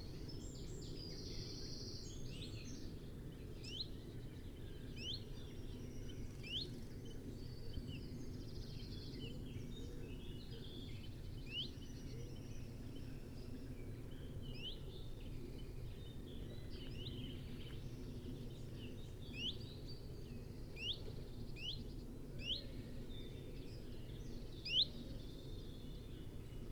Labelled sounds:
Common Chiffchaff (Phylloscopus collybita)